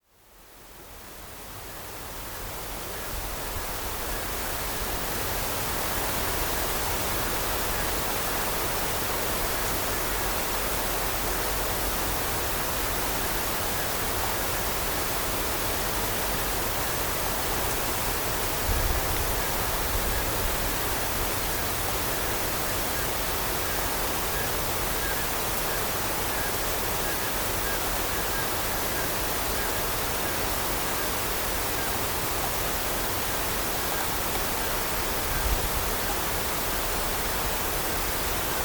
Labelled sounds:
Common Scoter (Melanitta nigra)
- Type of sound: nocturnal flight call
- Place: Niton, Isle of Wight, England, United Kingdom
- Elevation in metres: 90
- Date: 2021-04-08 22:25
- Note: NFCs. Passive noc. Amp